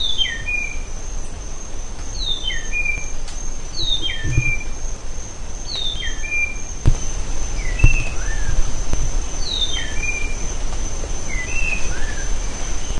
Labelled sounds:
White-breasted Wood Wren (Henicorhina leucosticta)
- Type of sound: song
- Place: Alto Anchicaya, corregimiento El Danubio, Valle, Colombia
- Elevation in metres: 785
- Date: 2010-10-31 08:55